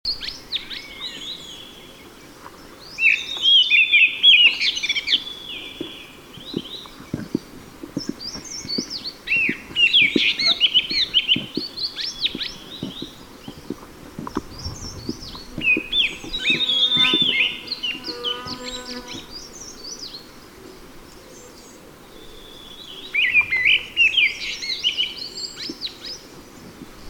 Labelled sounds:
Tibetan Blackbird (Turdus maximus)
- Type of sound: song
- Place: pangot uttrakhand, India
- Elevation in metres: 2000
- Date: 2012-05-22